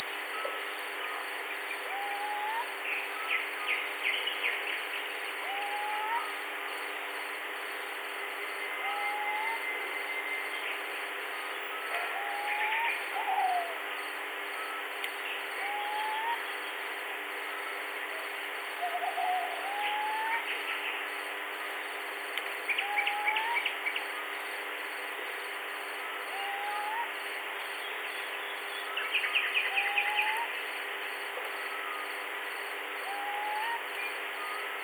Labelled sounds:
Tawny Owl (Strix aluco)
- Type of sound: song
- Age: adult
- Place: Hotel El Horcajo (near Montecorto), Málaga, Andalusia, Spain
- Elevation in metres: 440
- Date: 2023-04-21 22:30
- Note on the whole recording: Overnight recording with droprig